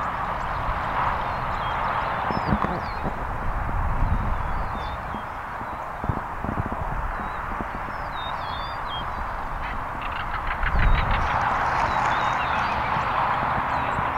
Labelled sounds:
Rufous-naped Lark (Mirafra africana)